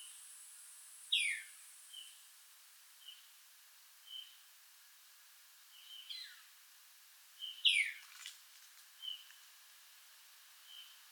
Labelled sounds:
Buff-throated Woodcreeper (Xiphorhynchus guttatus)